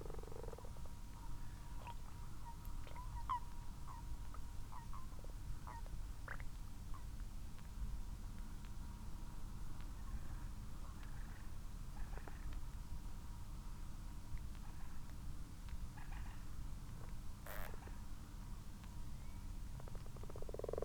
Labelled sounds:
Common Frog (Rana temporaria)
- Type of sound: advertisement call